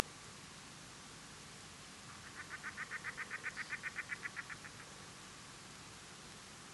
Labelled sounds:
Common Shelduck (Tadorna tadorna)
- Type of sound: call
- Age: adult
- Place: Great Britain (near Woodford), Cheshire East, England, United Kingdom
- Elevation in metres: 90
- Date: 2021-03-23 02:30